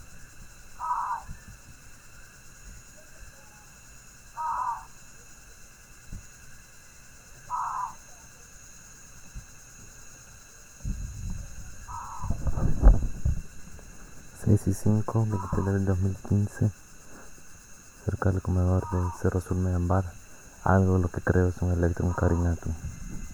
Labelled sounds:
Keel-billed Motmot (Electron carinatum)
- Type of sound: call